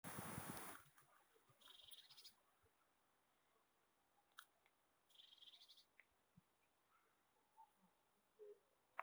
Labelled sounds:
Eurasian Blue Tit (Cyanistes caeruleus)
- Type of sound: song
- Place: Brovars'ka city council (near Brovary), Kyivs'ka oblast, Ukraine
- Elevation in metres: 110
- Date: 2023-09-20 15:04